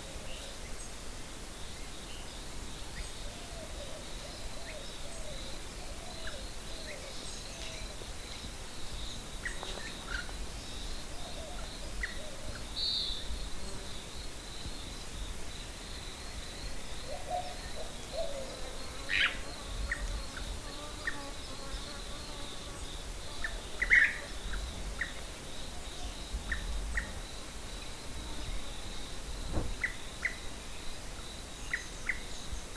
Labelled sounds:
Brown-crested Flycatcher (Myiarchus tyrannulus)